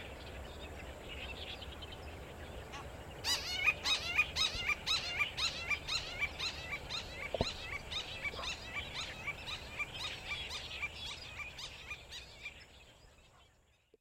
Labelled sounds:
White-tailed Lapwing (Vanellus leucurus)